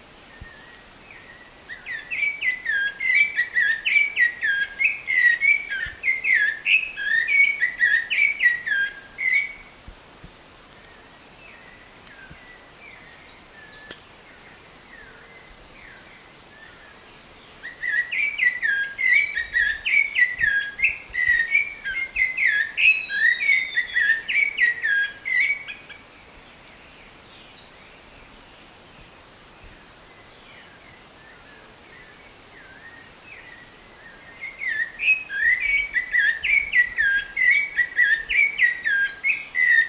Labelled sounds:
Rufous-bellied Thrush (Turdus rufiventris)
- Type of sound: song